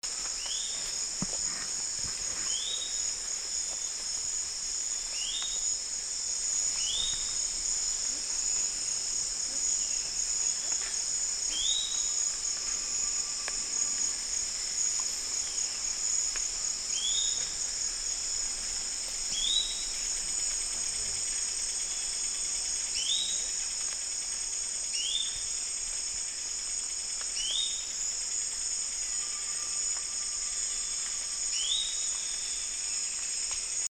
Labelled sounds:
Grey-crowned Flatbill (Tolmomyias poliocephalus)
- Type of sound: call
- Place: Carauari, State of Amazonas, Brazil
- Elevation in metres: 110
- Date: 2019-08-22 09:30
- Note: Habitat: terra firme